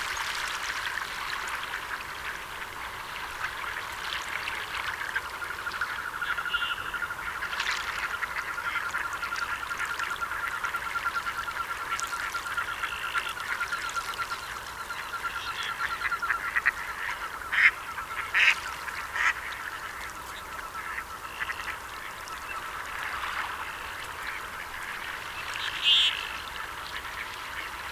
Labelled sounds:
Common Goldeneye (Bucephala clangula)
- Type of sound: song